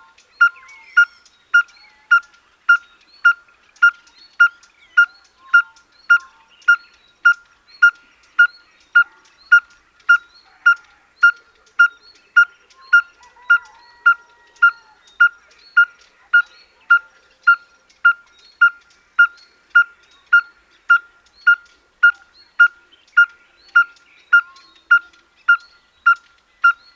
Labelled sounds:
Red-fronted Tinkerbird (Pogoniulus pusillus)
- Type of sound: song